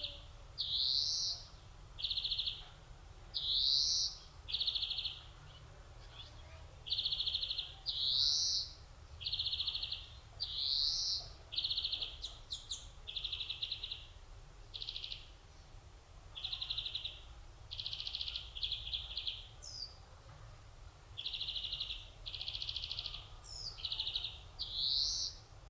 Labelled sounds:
European Greenfinch (Chloris chloris)
- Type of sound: song